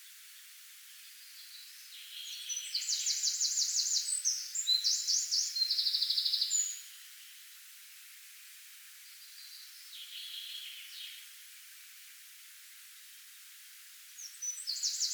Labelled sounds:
Eurasian Wren (Troglodytes troglodytes)
- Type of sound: song